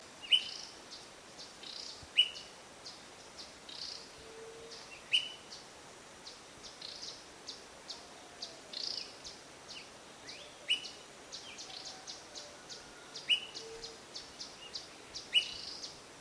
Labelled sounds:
Brown-crested Flycatcher (Myiarchus tyrannulus)
- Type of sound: song
- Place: RSP Quelantaro., Nicaragua
- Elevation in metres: 130
- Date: 2016-10-13 06:30